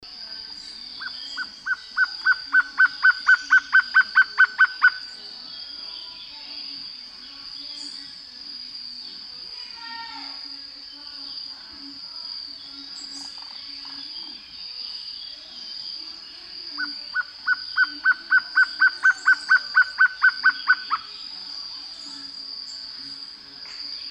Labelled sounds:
Gartered Trogon (Trogon caligatus)
- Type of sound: song
- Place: El Campano, above Minca, Santa Marta Mountains, Colombia
- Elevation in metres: 1300
- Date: 2019-06-01 07:09